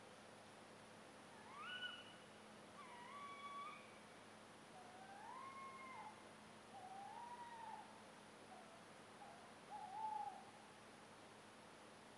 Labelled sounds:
Tawny Owl (Strix aluco)
- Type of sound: song
- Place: Teurthéville-Bocage, Manche, Normandie, France
- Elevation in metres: 60
- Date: 2020-04-23 23:30